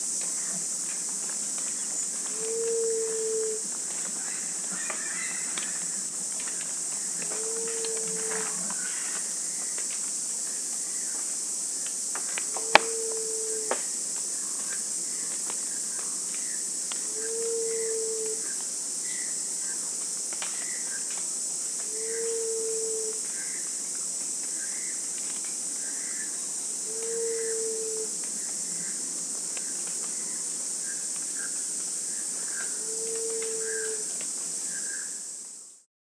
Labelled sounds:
Grey-chested Dove (Leptotila cassinii)
- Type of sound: song